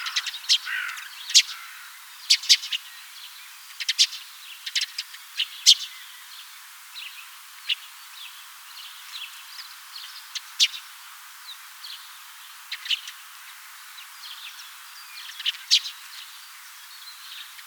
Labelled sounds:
Eurasian Tree Sparrow (Passer montanus)